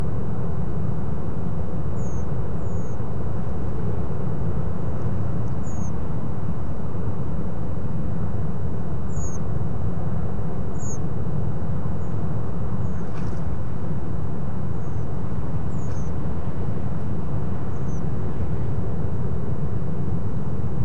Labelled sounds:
Redwing (Turdus iliacus)
- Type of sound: nocturnal flight call
- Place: Tory Island, County Donegal, County Donegal, Ireland
- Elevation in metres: 10
- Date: 2021-10-21 03:00